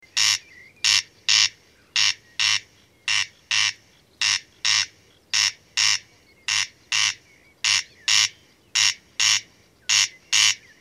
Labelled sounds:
Corn Crake (Crex crex)
- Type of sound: song
- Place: Våge, Sandsøya, Norway
- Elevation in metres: 5
- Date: 2012-06-23 02:17